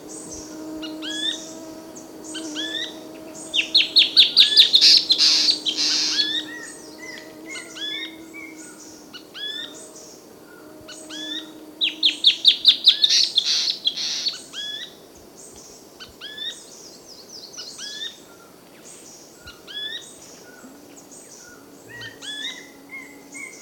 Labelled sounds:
East Andean Antbird (Drymophila caudata)
- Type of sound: song